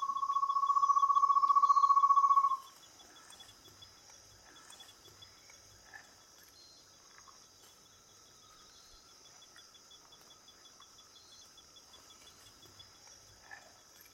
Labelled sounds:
Buff-fronted Owl (Aegolius harrisii)
- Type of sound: song